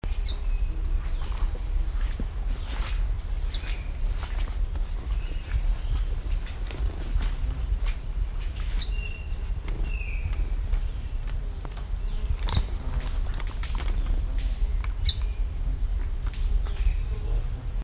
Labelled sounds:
Green Honeycreeper (Chlorophanes spiza)
- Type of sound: call
- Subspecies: exsul
- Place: Esmeraldas: Tesoro Escondido 190 m, Ecuador
- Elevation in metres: 190
- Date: 2023-03-10 07:32